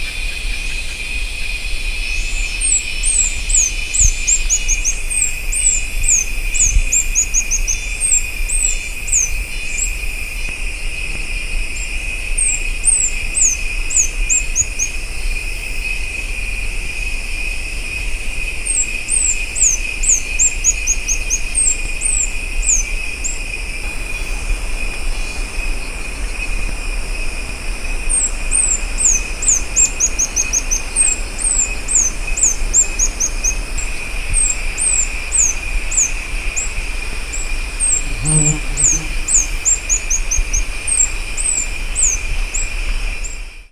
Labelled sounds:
Reddish Hermit (Phaethornis ruber)
- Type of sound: lekking